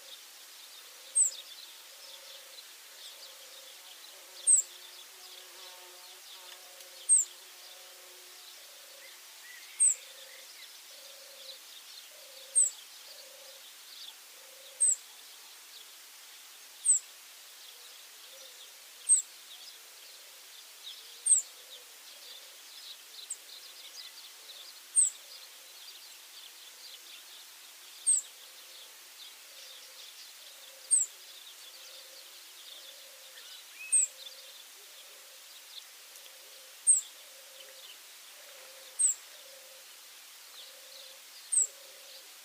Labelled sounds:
Rock Bunting (Emberiza cia)
- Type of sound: alarm call